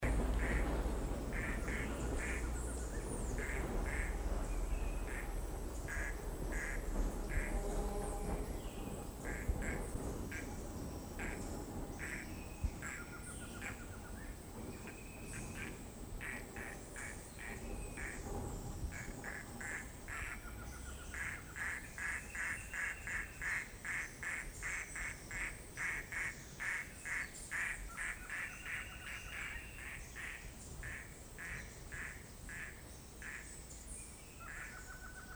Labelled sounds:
Orange-fronted Barbet (Capito squamatus)
- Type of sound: call
- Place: 30km SE San Lorenzo, Esmeraldas, Ecuador
- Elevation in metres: 120
- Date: 1997-07-26 09:05
- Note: Grunt calls from a male (in the vicinity of a male C. quinticolor). About 25m up in cut-over woodland with taller trees mixed, thick understory. Natural vocalizations